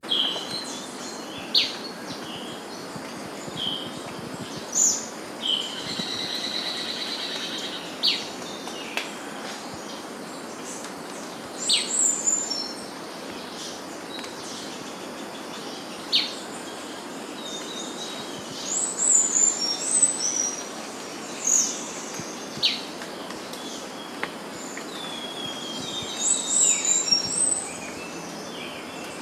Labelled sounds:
Tawny-chested Flycatcher (Aphanotriccus capitalis)
- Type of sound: call
- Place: Reserva El Copal, Cartago, Costa Rica
- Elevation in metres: 1000
- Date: 2019-08-28 07:00